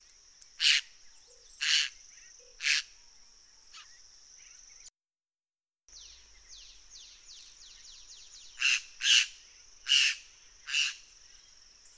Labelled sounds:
White-throated Magpie-Jay (Calocitta formosa)
- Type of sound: call
- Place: Benito Juarez Park (near San Pedro Huamelula), San Pedro Huamelula, Oaxaca, Mexico
- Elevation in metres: 80
- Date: 2013-07-31 14:59